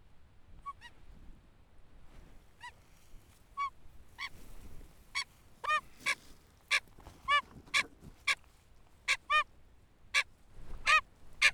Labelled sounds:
Brown Skua (Stercorarius antarcticus)